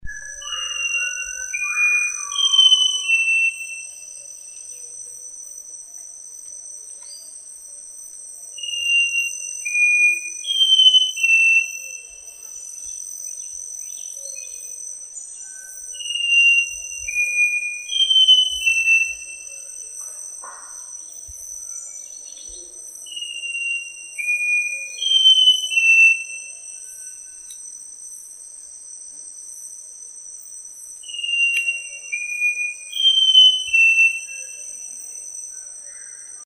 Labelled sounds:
Northern Fantail (Rhipidura rufiventris)
- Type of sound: song
- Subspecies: gularis
- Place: Jalan Korea, near Nimbokrang Village, Papua, New Guinea, Indonesia
- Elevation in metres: 60
- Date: 2008-08-01 08:30